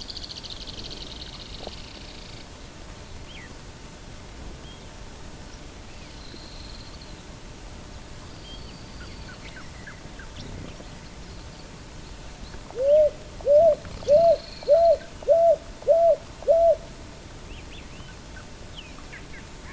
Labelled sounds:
Picui Ground Dove (Columbina picui)
- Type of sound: song